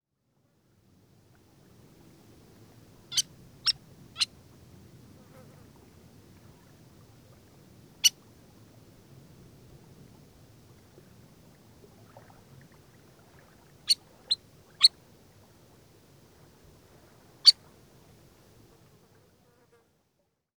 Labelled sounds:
Little Tern (Sternula albifrons)
- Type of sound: call, flight call
- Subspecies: sinensis
- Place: Jiuduansha Wetland National Nature Reserve, Shanghai, China
- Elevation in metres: 0
- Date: 2023-09-08 12:16